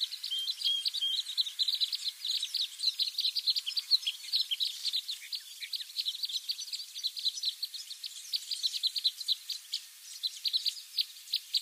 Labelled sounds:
Red Crossbill (Loxia curvirostra)